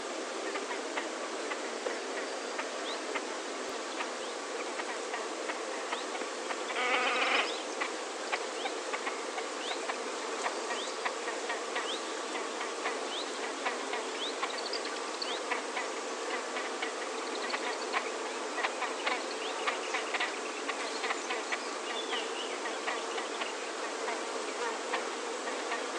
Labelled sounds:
Great Crested Grebe (Podiceps cristatus)
- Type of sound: call
- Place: Momas, Pyrénées-Atlantiques, Aquitaine, France
- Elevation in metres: 150
- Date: 2013-08-09 10:00
- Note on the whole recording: a group of 7-8 birds